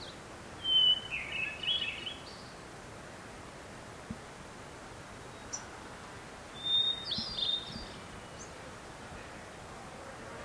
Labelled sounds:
Hermit Thrush (Catharus guttatus)
- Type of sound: song